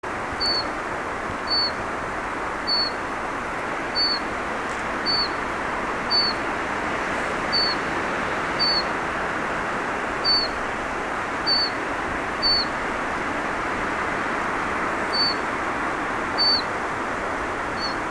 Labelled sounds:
Common Chiffchaff (Phylloscopus collybita)
- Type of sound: call
- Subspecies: tristis
- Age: adult
- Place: Khonuu, Momskiy Natsional'nyy Ulus, Sakha Republic, Russian Federation
- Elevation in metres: 200
- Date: 2018-07-19 10:30